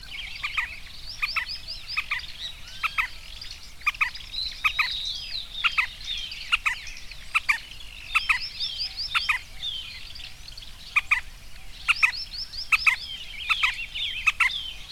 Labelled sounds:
Red-shouldered Spinetail (Synallaxis hellmayri)